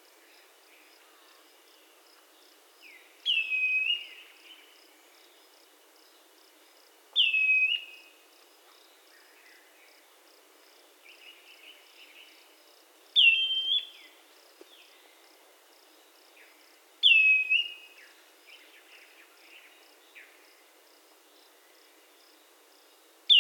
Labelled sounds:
Greenish Schiffornis (Schiffornis virescens)
- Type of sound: song